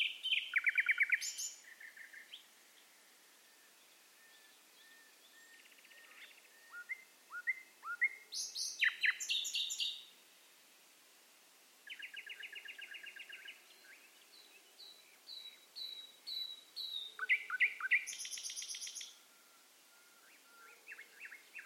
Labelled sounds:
Common Nightingale (Luscinia megarhynchos)
- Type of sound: song